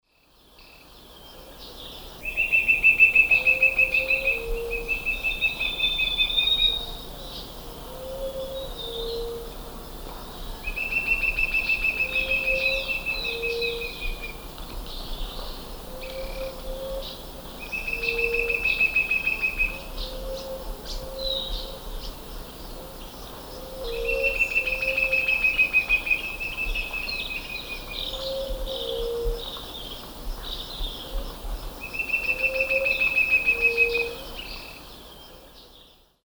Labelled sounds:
Western Fire-eye (Pyriglena maura)
- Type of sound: song
- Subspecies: pacifica
- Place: Los Ríos: Jauneche, Ecuador
- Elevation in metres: 70
- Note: Moore et al. 2013: Bird Sounds of Ecuador DVD. 2 birds. Edited